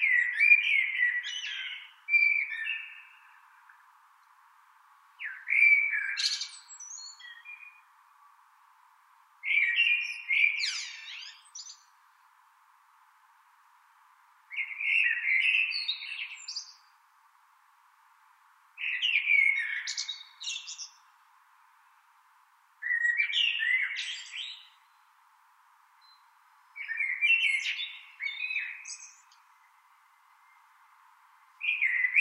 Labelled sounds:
Common Blackbird (Turdus merula)
- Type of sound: song